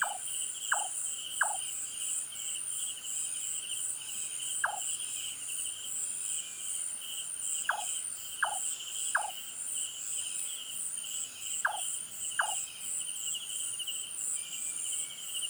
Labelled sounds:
Large-tailed Nightjar (Caprimulgus macrurus)
- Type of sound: song